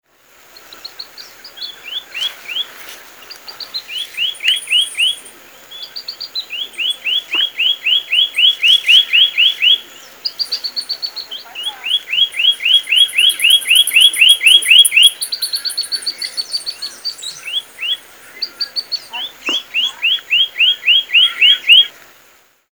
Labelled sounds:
Grey-chested Greenlet (Hylophilus semicinereus)
- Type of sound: song
- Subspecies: viridiceps
- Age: adult
- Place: Manacapuru, Amazonas, Brazil
- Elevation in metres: 30
- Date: 2021-05-30 12:37
- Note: Very close to a lake, in a small site. Individual did not show signs of agressiveness but changed it's song when it heard the playback